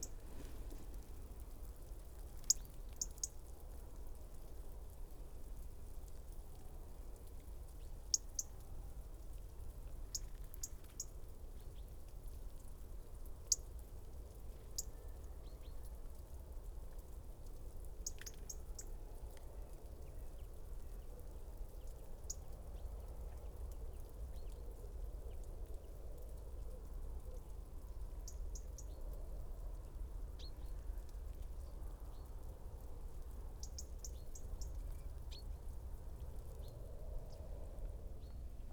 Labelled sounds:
European Robin (Erithacus rubecula)
- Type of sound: call
- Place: Ryedale District (near West Heslerton), North Yorkshire, England, United Kingdom
- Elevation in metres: 170
- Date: 2016-01-18 08:12
- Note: Robin call ... not filtered ... parabolic ... background noise ... snowing